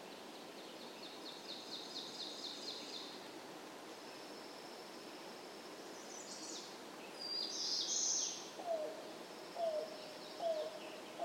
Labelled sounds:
Yellow-billed Cuckoo (Coccyzus americanus)
- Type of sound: song